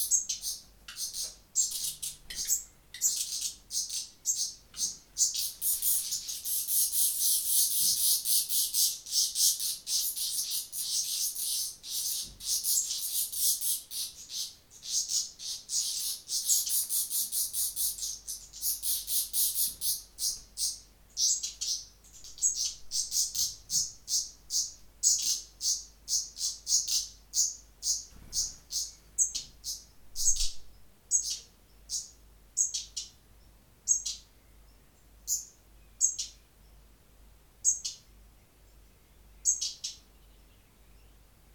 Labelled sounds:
Black Redstart (Phoenicurus ochruros)